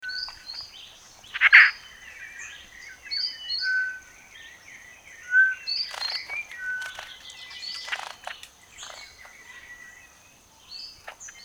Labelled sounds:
Woodward's Batis (Batis fratrum)
- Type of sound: call, song
- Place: Gwalagwala Trail, St Lucia area, Kwazulu-Natal, South Africa
- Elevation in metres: 30
- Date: 2015-09-29 07:00
- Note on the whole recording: song and calls from a pair of birds moving at eye-level through dense, viney forest on sandy soil